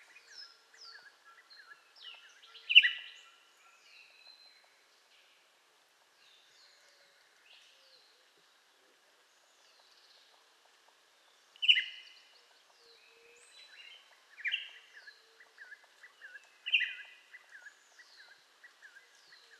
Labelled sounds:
Yellow Grosbeak (Pheucticus chrysopeplus)
- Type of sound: song